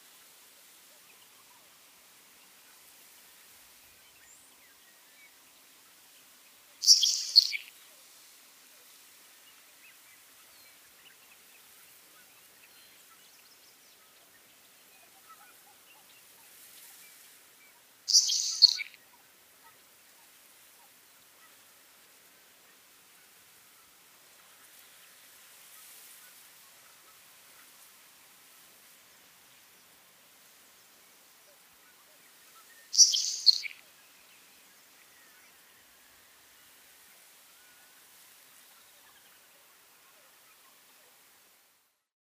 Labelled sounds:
Nelson's Sparrow (Ammospiza nelsoni)
- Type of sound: song